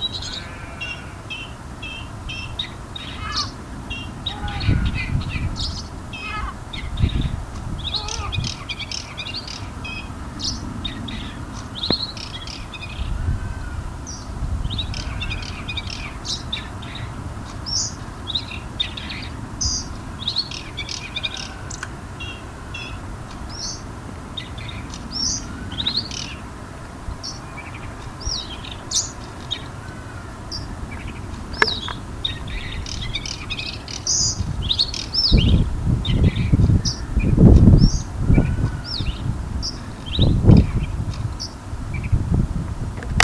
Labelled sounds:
Bluethroat (Luscinia svecica)
- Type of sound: song